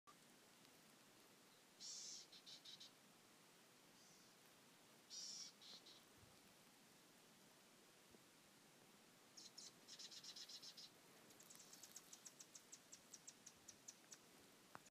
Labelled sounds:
Black-tailed Gnatcatcher (Polioptila melanura)
- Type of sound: call
- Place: Ventana Canyon, Pima County, Arizona, United States
- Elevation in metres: 1100
- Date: 2015-12-13 09:30